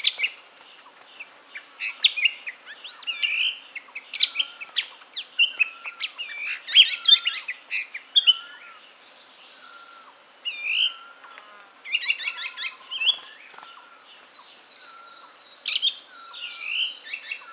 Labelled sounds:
Striated Bulbul (Alcurus striatus)